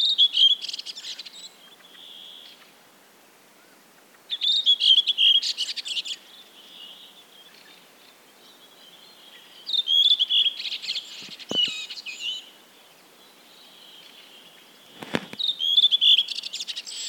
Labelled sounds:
Redwing (Turdus iliacus)
- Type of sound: song